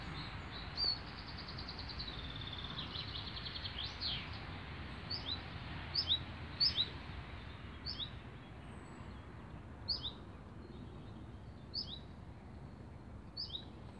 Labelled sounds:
Common Chiffchaff (Phylloscopus collybita)
- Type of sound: call
- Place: Hesse (near Frankfurt am Main), Darmstadt, Hessen, Germany
- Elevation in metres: 170
- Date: 2017-06-03 00:00